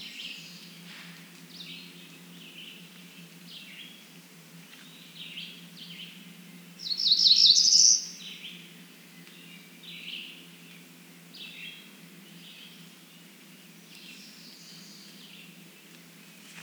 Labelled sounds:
Cerulean Warbler (Setophaga cerulea)
- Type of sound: song